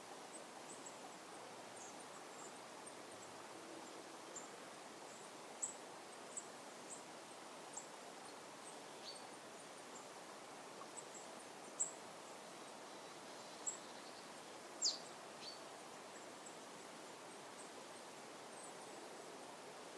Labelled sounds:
Marsh Tit (Poecile palustris)
- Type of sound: call